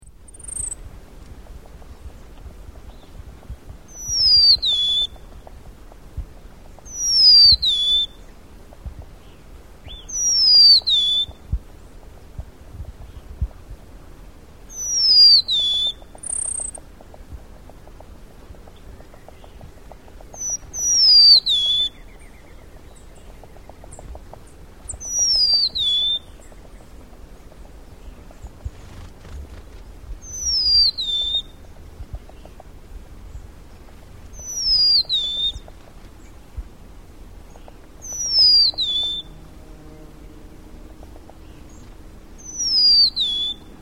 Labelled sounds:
Chestnut-bellied Mountain Tanager (Dubusia castaneoventris)
- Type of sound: song
- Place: Corani high, Cochabamba, Bolivia
- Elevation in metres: 2600
- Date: 1992-08-27